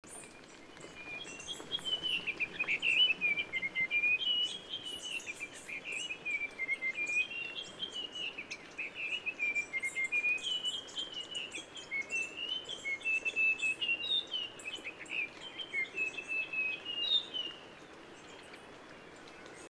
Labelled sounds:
Russet-crowned Warbler (Myiothlypis coronata)
- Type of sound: duet, song
- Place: Bosque Paja Blanca, Chotas, Cajamarca, Peru
- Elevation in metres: 3000
- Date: 2008-08-07 7:14